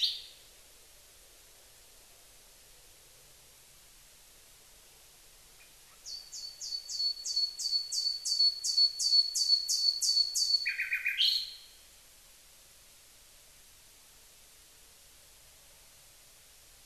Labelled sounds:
Common Nightingale (Luscinia megarhynchos)
- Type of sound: song